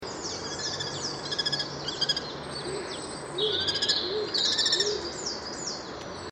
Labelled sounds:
Common Kestrel (Falco tinnunculus)
- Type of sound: call
- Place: Highgate Wood (near London), Greater London, England, United Kingdom
- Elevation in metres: 110
- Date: 2016-04-18 09:00